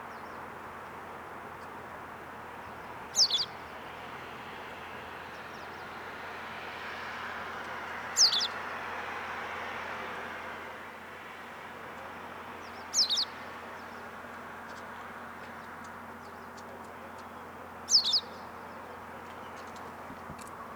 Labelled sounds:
White Wagtail (Motacilla alba)
- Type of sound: call
- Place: Gmina Rydzyna (near Dąbcze), Powiat leszczyński, Wielkopolskie, Poland
- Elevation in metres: 90
- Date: 2023-10-01 10:01